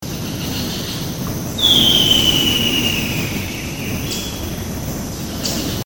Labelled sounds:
Streak-headed Woodcreeper (Lepidocolaptes souleyetii)
- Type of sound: call
- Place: Cuilapa- El Marillo ANP Barra de Santiago, Ahuachapán, El Salvador
- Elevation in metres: 20
- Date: 2016-11-15 07:49